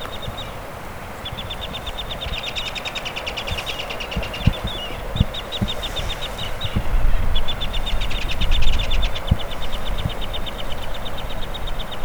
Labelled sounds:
White-chinned Petrel (Procellaria aequinoctialis)